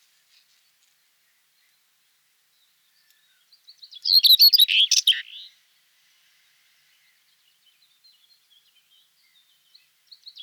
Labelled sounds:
Common Whitethroat (Curruca communis)
- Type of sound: song
- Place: Bernissart, Hainaut, Wallonie, Belgium
- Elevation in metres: 20
- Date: 2020-06-10 10:00